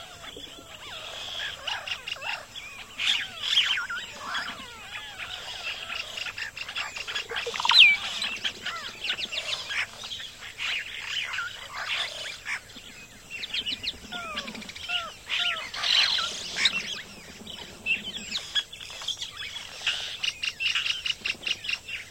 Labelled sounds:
Yellow-rumped Cacique (Cacicus cela)
- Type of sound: vocalizations at the colony